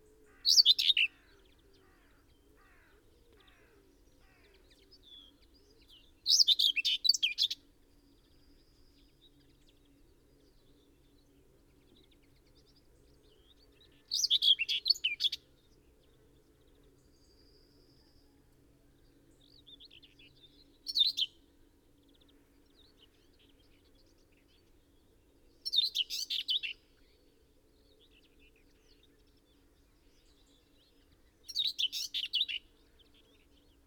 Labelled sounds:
Common Whitethroat (Curruca communis)
- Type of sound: song